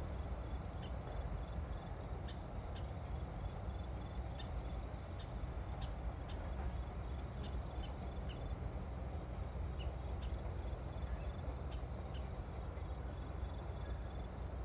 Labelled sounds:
Brown-cheeked Rail (Rallus indicus)
- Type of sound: call